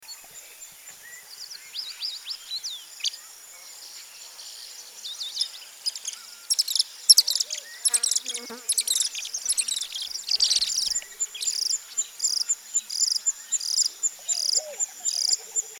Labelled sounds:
Pied Kingfisher (Ceryle rudis)
- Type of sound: song
- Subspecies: rudis
- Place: Mvuu, Liwonde, Malawi
- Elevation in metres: 480
- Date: 2015-12-06 18:06